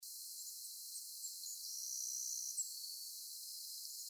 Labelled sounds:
Savannah Sparrow (Passerculus sandwichensis)
- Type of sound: song
- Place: Bald Mountain Park, South RA, Oakland County, MI, United States
- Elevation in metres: 280
- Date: 2016-05-05 12:30
- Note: I believe it's a Savannah Sparrow, but need confirmation. Didn't see the bird